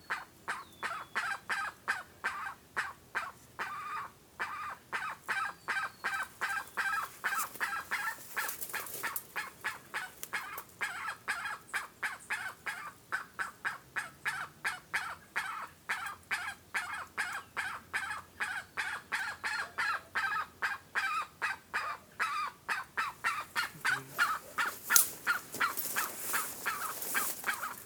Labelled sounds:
Andean Guan (Penelope montagnii)